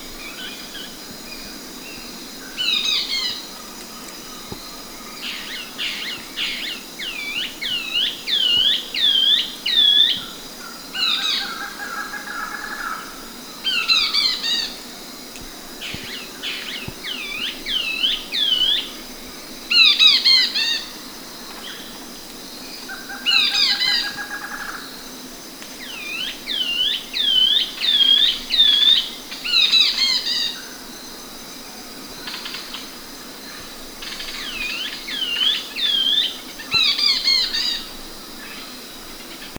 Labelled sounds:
Band-tailed Antwren (Myrmotherula urosticta)
- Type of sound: chamado e canto